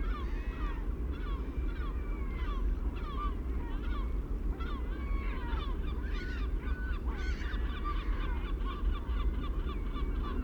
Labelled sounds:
Black-headed Gull (Chroicocephalus ridibundus)